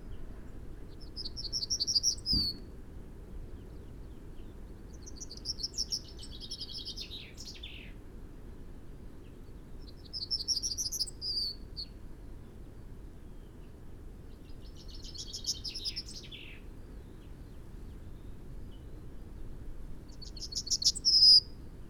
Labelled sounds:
Yellowhammer (Emberiza citrinella)
- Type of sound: song